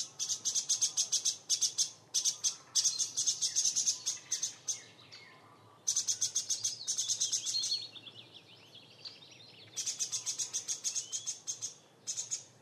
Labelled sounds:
Song Thrush (Turdus philomelos)
- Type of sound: alarm call